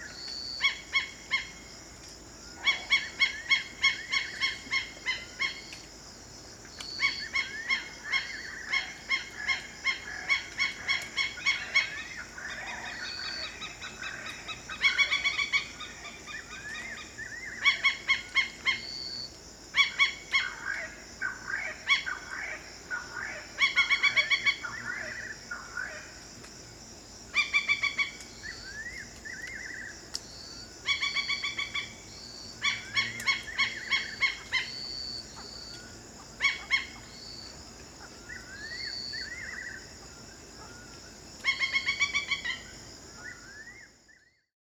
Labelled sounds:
African Wattled Lapwing (Vanellus senegallus)
- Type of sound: call